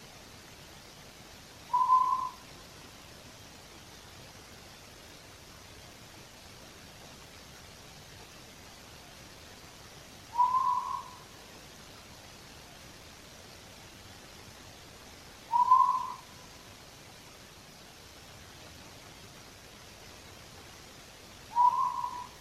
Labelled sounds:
Tawny Owl (Strix aluco)
- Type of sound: call